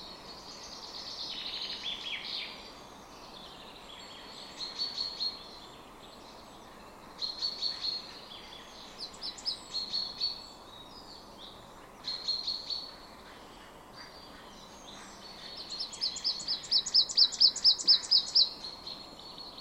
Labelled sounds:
Coal Tit (Periparus ater)
- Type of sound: song